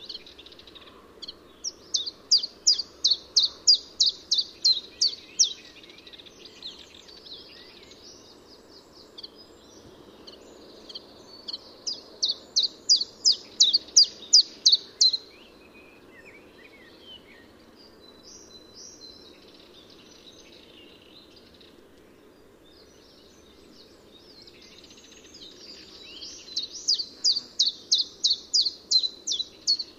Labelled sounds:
Common Chiffchaff (Phylloscopus collybita)
- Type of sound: song